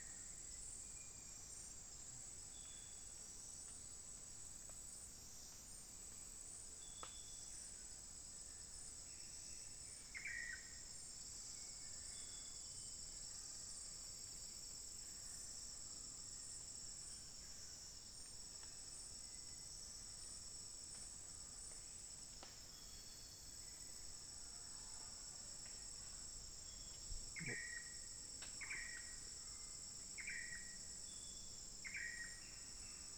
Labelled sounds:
Blue-backed Manakin (Chiroxiphia pareola)
- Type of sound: call